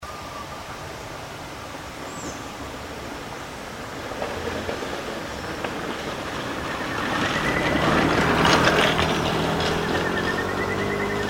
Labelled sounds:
Rusty-breasted Antpitta (Grallaricula ferrugineipectus)
- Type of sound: song
- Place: San Francisco, Vereda El Peñon (Cundinarma), Colombia
- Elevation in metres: 1500
- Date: 2012-01-15 08:00